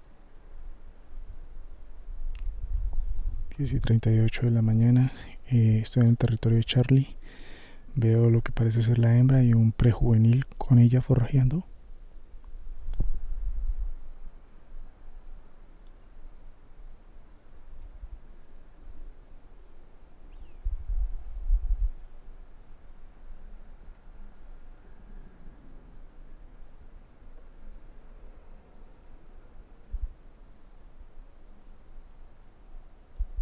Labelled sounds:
Grey-browed Brushfinch (Arremon assimilis)
- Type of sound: call